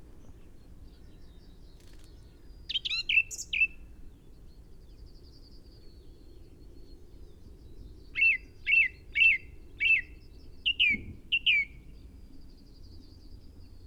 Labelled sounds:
Song Thrush (Turdus philomelos)
- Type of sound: song
- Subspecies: clarkei
- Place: Ryedale District (near Helperthorpe), North Yorkshire, England, United Kingdom
- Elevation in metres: 80
- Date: 2023-03-07 06:32